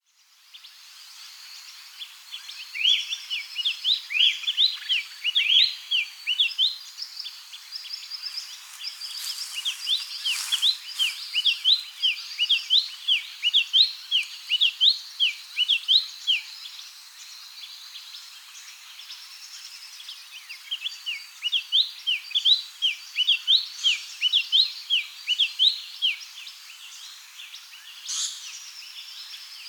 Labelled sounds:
Fairy Gerygone (Gerygone palpebrosa)
- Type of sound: song
- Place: Lakefield, Queensland, Australia
- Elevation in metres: 50
- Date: 2013-07-28 06:30